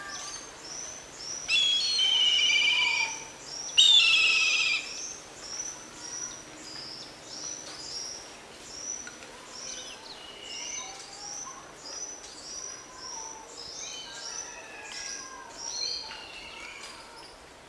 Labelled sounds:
Yellow-billed Kite (Milvus aegyptius)
- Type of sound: call
- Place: Monteforte, Lembá, Sao Tome
- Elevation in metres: 40
- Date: 2016-08-04 15:30